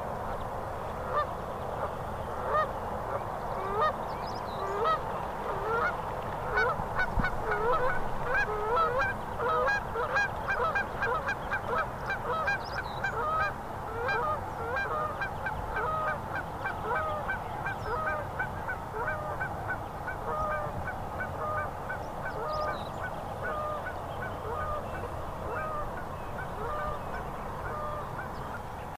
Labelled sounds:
Canada Goose (Branta canadensis)
- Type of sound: song